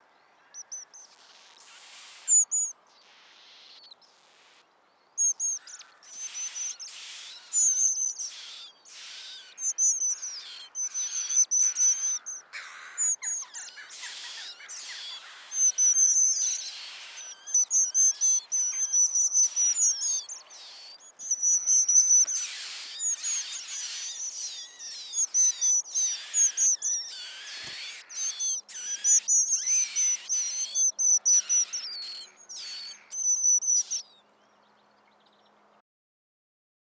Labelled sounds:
Long-tailed Tit (Aegithalos caudatus)
- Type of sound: begging call, hatchling or nestling
- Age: nestling
- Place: Great Britain (near Hessay), York, England, United Kingdom
- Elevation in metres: 20
- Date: 2020-05-12 06:00
- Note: begging calls 11 days after hatching; approx 5 nestlings; mic 5 cm from nest. 250Hz HPF